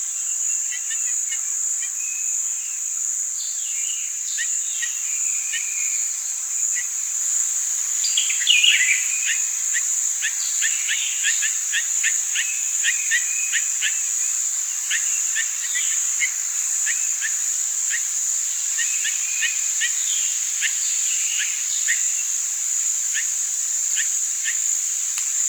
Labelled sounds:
Blue Jay (Cyanocitta cristata)
- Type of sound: call, soft call
- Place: Mike Roess Goldhead Branch State Park, Clay County, Florida, United States
- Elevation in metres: 40
- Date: 2018-04-19 15:30